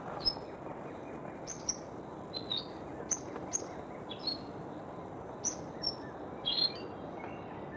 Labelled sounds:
White-tailed Crested Flycatcher (Elminia albonotata)
- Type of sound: song
- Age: adult
- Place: Mutare, Manicaland Province, Zimbabwe
- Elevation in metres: 1600
- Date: 2019-12-10 06:30
- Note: Bird calling from a large tree in a forest in the early morning in mid summer. Had to filter out loud cidada sounds throughout this clip